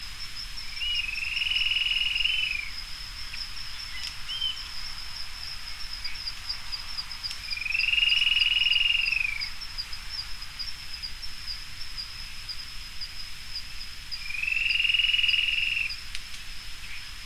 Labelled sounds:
Caatinga Antwren (Herpsilochmus sellowi)
- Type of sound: song
- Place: Chapada de Araripe, Ceará, Brazil
- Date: 2004-01-29 11:00
- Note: ID certainty 100%. (Archiv. tape 304 side B track 10 seq. A)